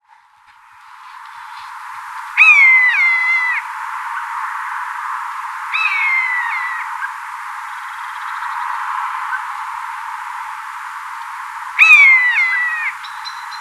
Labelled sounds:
Common Buzzard (Buteo buteo)
- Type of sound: call
- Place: Viborg, Viborg Municipality, Central Denmark Region, Denmark
- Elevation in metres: 30
- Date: 2021-12-14 08:11